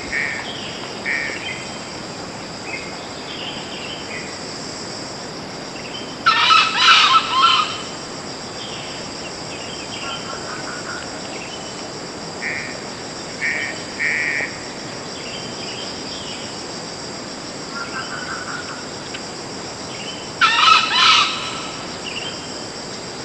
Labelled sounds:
Green Junglefowl (Gallus varius)
- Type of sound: call